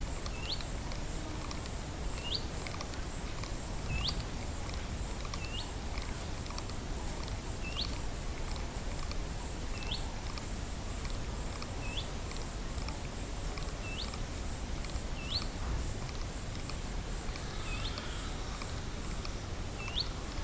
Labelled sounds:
Willow Warbler (Phylloscopus trochilus)
- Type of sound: call
- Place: Simonga, Livingstone, Southern, Zambia
- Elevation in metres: 900
- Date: 2013-03-06 15:00